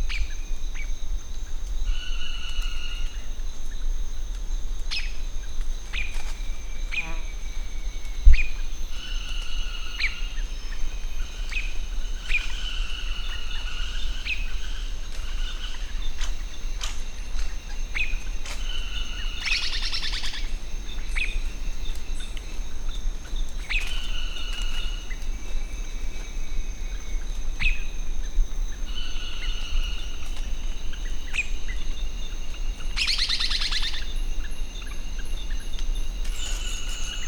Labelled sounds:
White-shouldered Fire-eye (Pyriglena leucoptera)